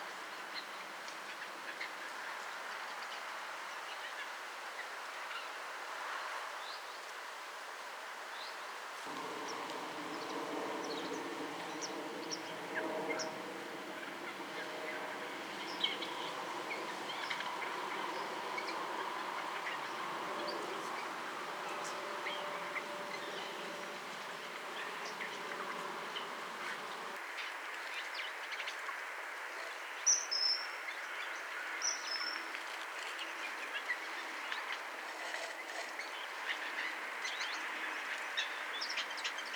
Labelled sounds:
Eurasian Jay (Garrulus glandarius)